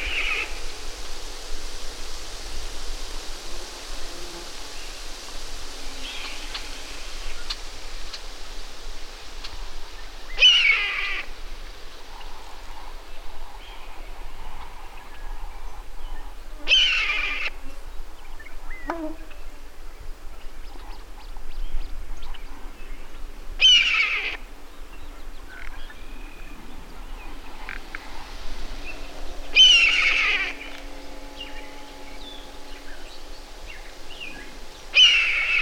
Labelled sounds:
Red-tailed Hawk (Buteo jamaicensis)
- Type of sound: call